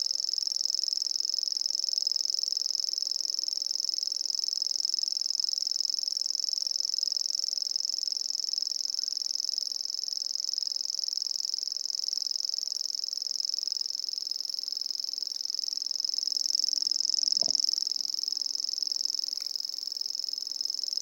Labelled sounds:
Common Grasshopper Warbler (Locustella naevia)
- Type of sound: song